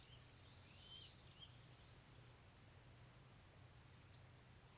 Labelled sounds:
Common Kingfisher (Alcedo atthis)
- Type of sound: flight call
- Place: Vermiosa, Figueira de Castelo Rodrigo, Guarda, Portugal
- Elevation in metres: 700
- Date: 2018-06-30 08:30